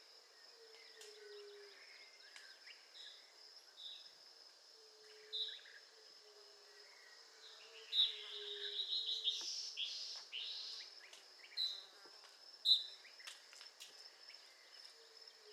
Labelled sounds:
Canyon Wren (Catherpes mexicanus)